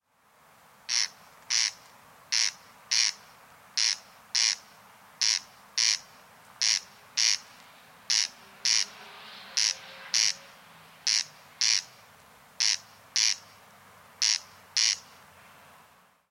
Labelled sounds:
Corn Crake (Crex crex)
- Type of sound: song
- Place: Utrecht, Utrecht, Utrecht, Netherlands
- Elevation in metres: 0
- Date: 2016-06-22 22:55
- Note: Singing male in small scrub in a parc